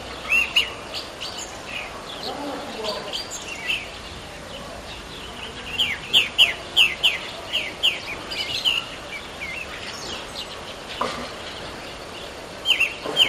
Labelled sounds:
Song Thrush (Turdus philomelos)
- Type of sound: song